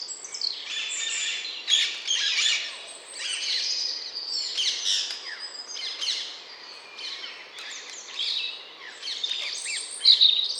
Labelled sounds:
Alexandrine Parakeet (Psittacula eupatria)
- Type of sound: flight call
- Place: Antony, Hauts-de-Seine, Île-de-France, France
- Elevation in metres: 60
- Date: 2021-03-14 07:30